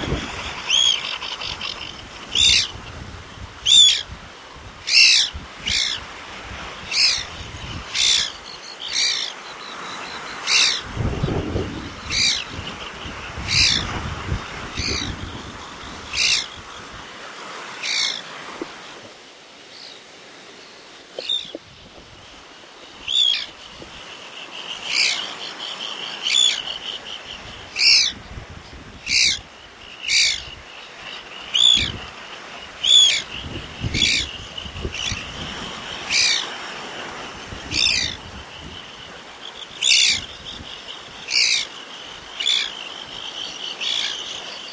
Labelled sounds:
Least Auklet (Aethia pusilla)
- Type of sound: call